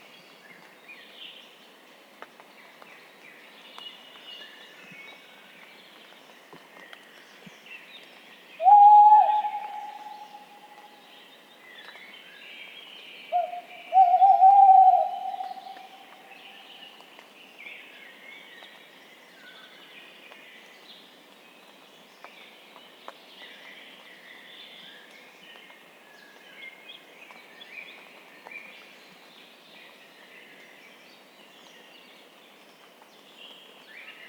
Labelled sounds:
Tawny Owl (Strix aluco)
- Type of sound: song